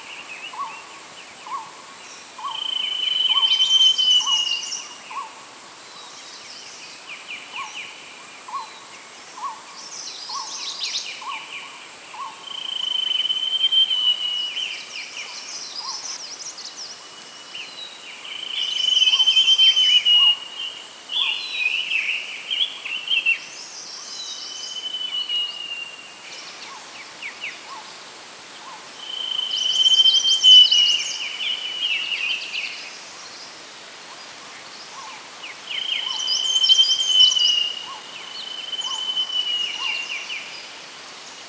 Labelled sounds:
Dark-backed Sibia (Heterophasia melanoleuca)
- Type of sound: song
- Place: Doi Inthanon National Park, KM 37.5, Thailand
- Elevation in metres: 1700
- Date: 1983-02-14 09:00